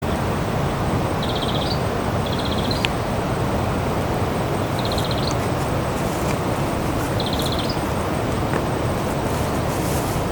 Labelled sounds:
Vietnamese Greenfinch (Chloris monguilloti)
- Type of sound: call
- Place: Krông Bông, Đắk Lắk, Vietnam
- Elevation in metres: 650
- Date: 2015-12-27 09:00